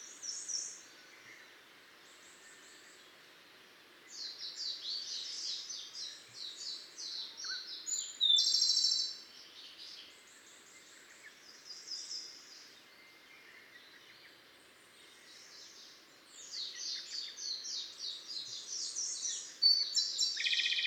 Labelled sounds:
Japanese Robin (Larvivora akahige)
- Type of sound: song
- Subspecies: tanensis
- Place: Tairo-Ike, Miyakejima, Japan
- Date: 2015-05-21 9:00